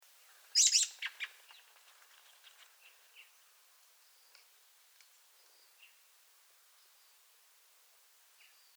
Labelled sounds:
American Robin (Turdus migratorius)
- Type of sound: call
- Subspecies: propinquus
- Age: adult
- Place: Silver Creek, Cave Creek Canyon, Cochise County, Arizona, United States
- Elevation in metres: 1500
- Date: 2020-11-22 08:33
- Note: one excited call by one bird